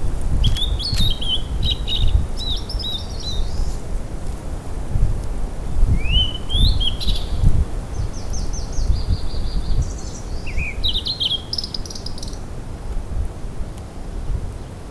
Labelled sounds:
Blue-and-white Flycatcher (Cyanoptila cyanomelana)
- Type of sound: song